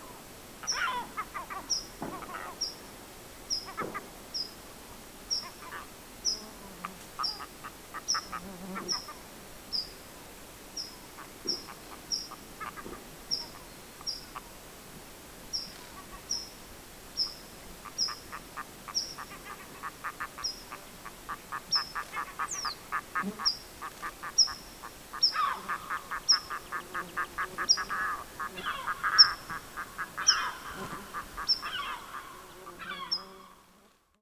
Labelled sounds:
Red-throated Loon (Gavia stellata)
- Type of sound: call
- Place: Iso Tolkansuo, Utajärvi, Pohjois-Pohjanmaa, Finland
- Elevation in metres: 130
- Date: 2021-07-15 06:45
- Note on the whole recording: "Aor" and "gah-gah" calls